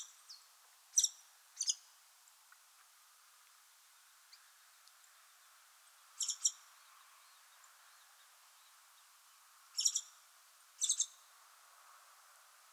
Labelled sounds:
Scimitar-billed Woodcreeper (Drymornis bridgesii)